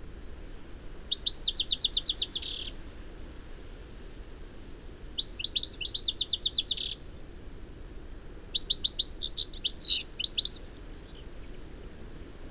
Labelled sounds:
European Goldfinch (Carduelis carduelis)